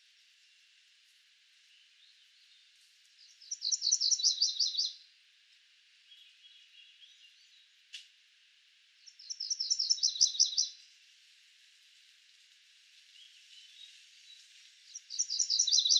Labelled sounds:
MacGillivray's Warbler (Geothlypis tolmiei)
- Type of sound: song